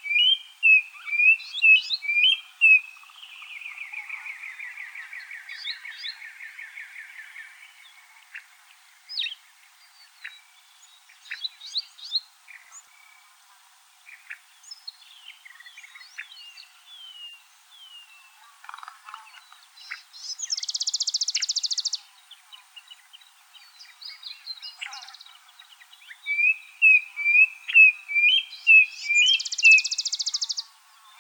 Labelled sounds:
Klaas's Cuckoo (Chrysococcyx klaas)
- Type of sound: song